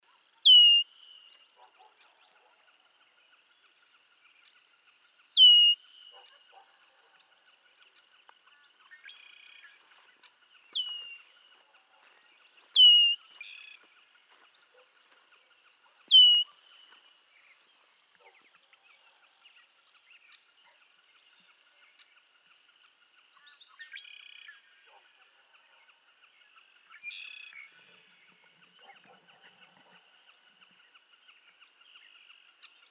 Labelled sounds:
Red-winged Blackbird (Agelaius phoeniceus)
- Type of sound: call
- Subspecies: arctolegus
- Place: Rocky View County, Division No. 6, Alberta, Canada
- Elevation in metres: 1300
- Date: 2014-06-08 21:46
- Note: Horse Creek marshes